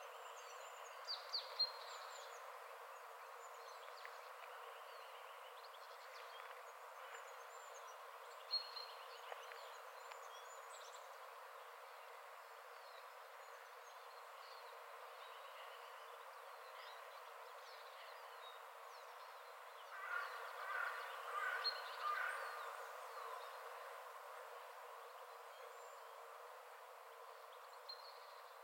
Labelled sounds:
Goldcrest (Regulus regulus)